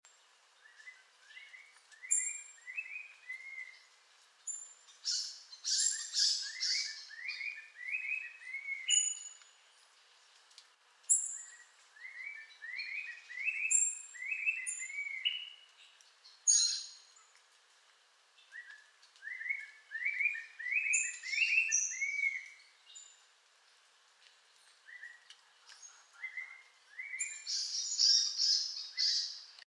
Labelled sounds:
Bright-rumped Attila (Attila spadiceus)
- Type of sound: song
- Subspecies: pacificus
- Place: Tecuitata (pueblo), Nayarit, Mexico
- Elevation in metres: 500
- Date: 2019-04-27 10:27